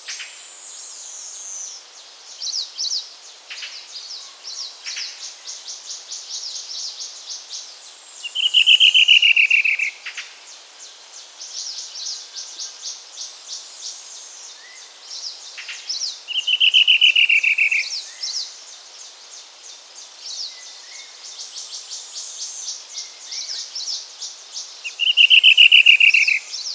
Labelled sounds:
Red-flanked Bluetail (Tarsiger cyanurus)
- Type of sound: song